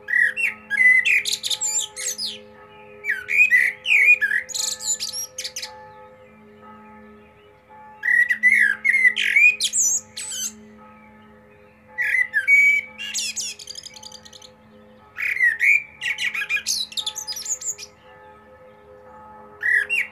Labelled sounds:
Common Blackbird (Turdus merula)
- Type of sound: song